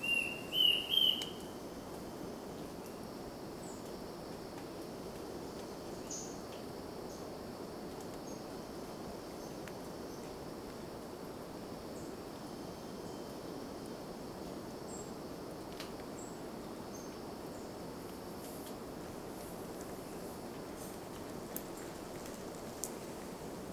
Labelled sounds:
Cundinamarca Antpitta (Grallaria kaestneri)
- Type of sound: song